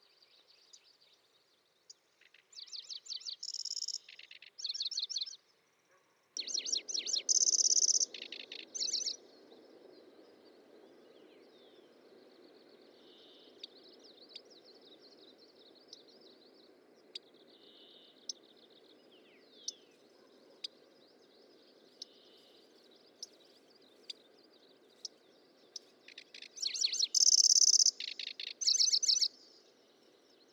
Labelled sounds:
Pallas's Grasshopper Warbler (Helopsaltes certhiola)